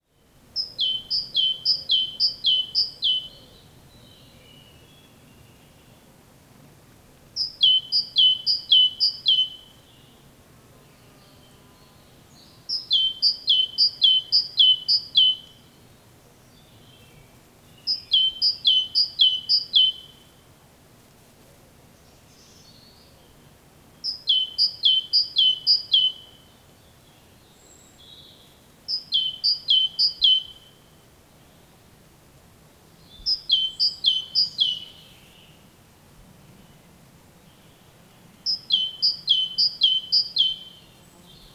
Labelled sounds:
Great Tit (Parus major)
- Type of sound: song
- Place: Vaour, Tarn, Occitanie, France
- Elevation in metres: 440
- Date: 2017-03-11 13:00
- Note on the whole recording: Same bird as XC380262